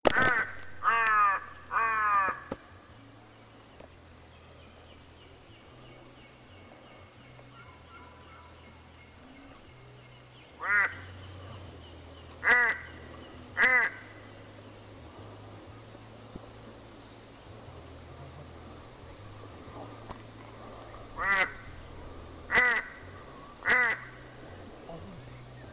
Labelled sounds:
Torresian Crow (Corvus orru)
- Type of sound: call
- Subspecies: orru
- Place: Varirata NP picnic site, Kairuku-Hiri, Central Province, Papua New Guinea
- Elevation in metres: 750
- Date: 2016-06-02 12:30
- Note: Part mono recording